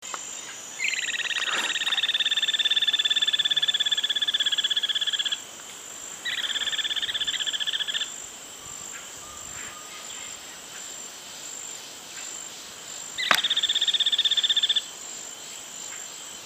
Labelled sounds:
Rusty-backed Antwren (Formicivora rufa)
- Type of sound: call
- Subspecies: rufa
- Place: Barão de Melgaço, Mato Grosso, Brazil
- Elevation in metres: 110
- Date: 2012-11-04 09:30